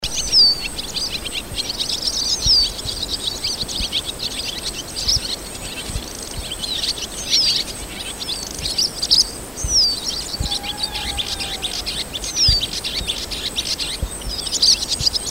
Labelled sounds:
Barn Swallow (Hirundo rustica)
- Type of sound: call, song
- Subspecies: erythrogaster
- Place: Greenville, Tennessee, United States
- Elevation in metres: 100